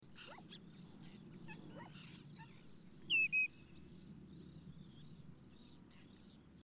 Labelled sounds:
Common Redshank (Tringa totanus)
- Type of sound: call
- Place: Brzostowo, Podlaskie Voivodeship, Poland
- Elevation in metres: 110
- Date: 2017-07-07 16:30
- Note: habitat: wetland, river valley